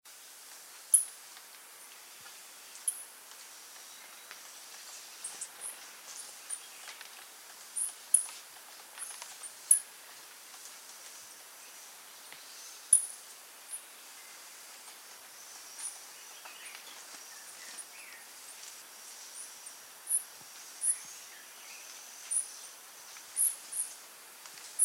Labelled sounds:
Pectoral Sparrow (Arremon taciturnus)
- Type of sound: begging call, call
- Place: Reserva Biológica de Pedra Talhada, Quebrangulo, Alagoas, Brazil
- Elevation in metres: 600
- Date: 2014-07-18 6:40